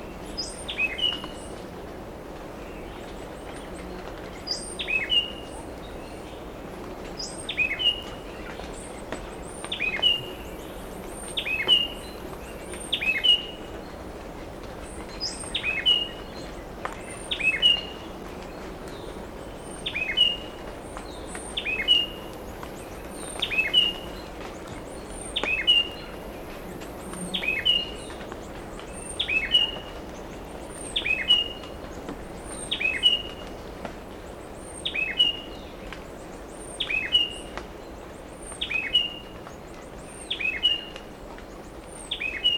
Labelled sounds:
Grey-breasted Wood Wren (Henicorhina leucophrys)